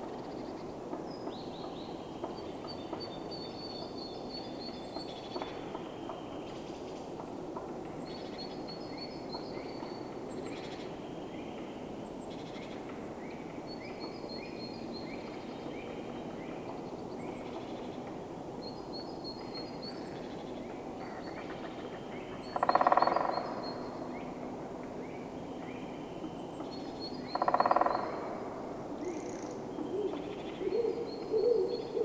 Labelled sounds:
Stock Dove (Columba oenas)
- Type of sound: song